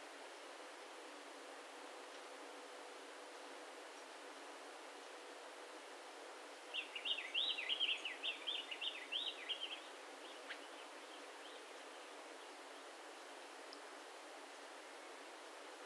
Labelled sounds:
Diademed Tanager (Stephanophorus diadematus)
- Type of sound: song